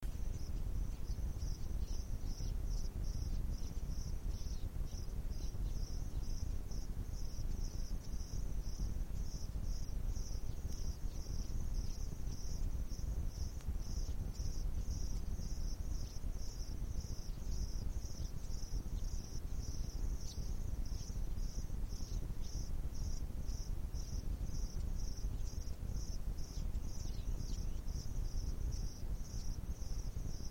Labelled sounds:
Fawn-breasted Waxbill (Estrilda paludicola)
- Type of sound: call
- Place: Lake Victoria Serena Resort, Kyadondo, Mpigi, Central Region, Uganda
- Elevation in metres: 1200
- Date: 2014-06-17 10:30